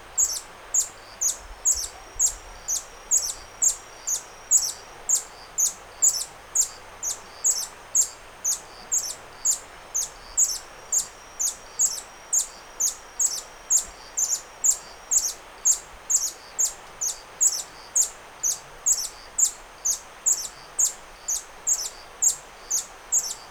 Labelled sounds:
Planalto Hermit (Phaethornis pretrei)
- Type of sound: song